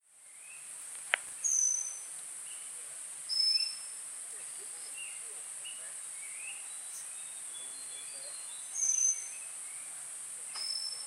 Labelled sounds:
Pygmy Cupwing (Pnoepyga pusilla)
- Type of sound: song
- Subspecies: rufa
- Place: Ciboadas, Jawa Barat, Indonesia
- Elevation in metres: 1600
- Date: 2016-05-17 07:00